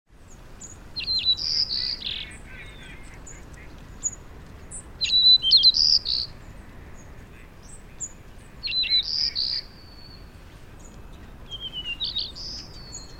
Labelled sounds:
White-crowned Sparrow (Zonotrichia leucophrys)
- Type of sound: call, flight call, song
- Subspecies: gambelii
- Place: Samish Island, Skagit Co., WA, United States
- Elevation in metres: 10
- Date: 2009-12-26 15:30